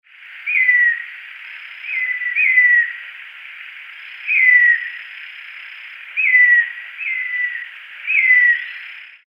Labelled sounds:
Rufous-tailed Attila (Attila phoenicurus)
- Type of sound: song
- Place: Salerno, Itapua, Paraguay
- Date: 2001-10-23